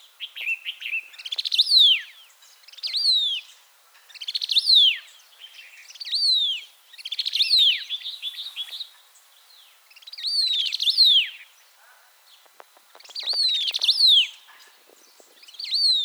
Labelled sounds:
Streaked Laughingthrush (Trochalopteron lineatum)